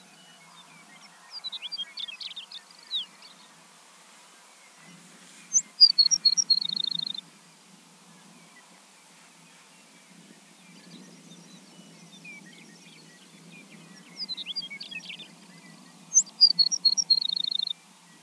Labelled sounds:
Baird's Sparrow (Centronyx bairdii)
- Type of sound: song